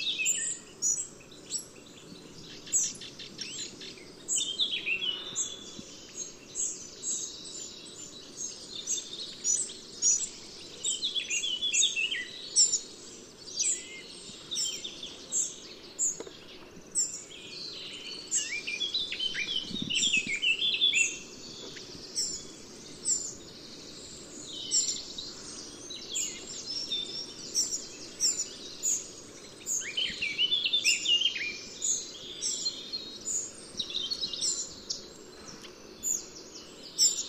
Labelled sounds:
Spotted Flycatcher (Muscicapa striata)
- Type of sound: song